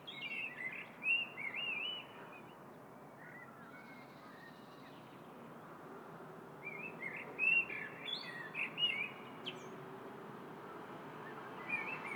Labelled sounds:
Common Blackbird (Turdus merula)
- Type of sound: song